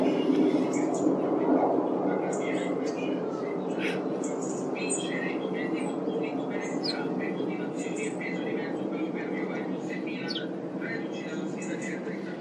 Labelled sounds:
European Robin (Erithacus rubecula)
- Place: Venezia, Città Metropolitana di Venezia, Veneto, Italy
- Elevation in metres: 0
- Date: 2022-10-11 10:30